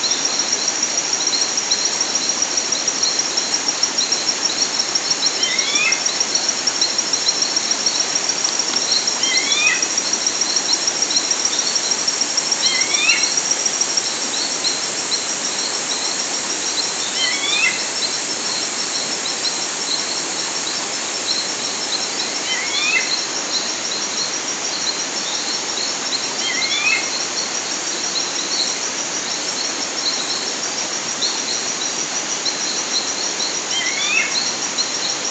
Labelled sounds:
Spectacled Thrush (Turdus nudigenis)
- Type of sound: call